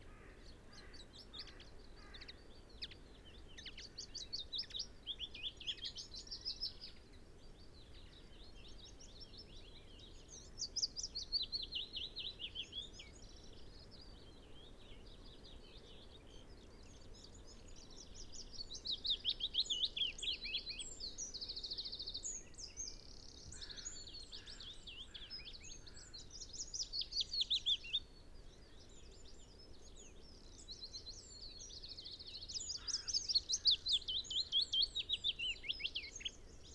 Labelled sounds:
Willow Warbler (Phylloscopus trochilus)
- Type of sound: song